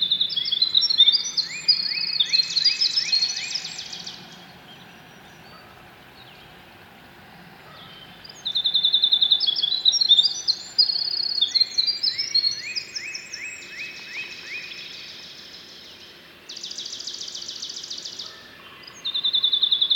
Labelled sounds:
Winter Wren (Troglodytes hiemalis)
- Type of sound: song